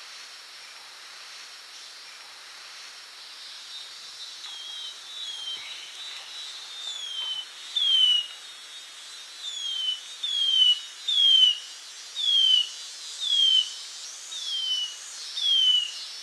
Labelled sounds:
Alagoas Antwren (Myrmotherula snowi)